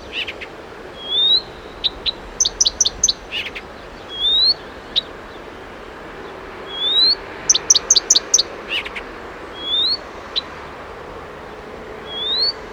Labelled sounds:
Blyth's Reed Warbler (Acrocephalus dumetorum)
- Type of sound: song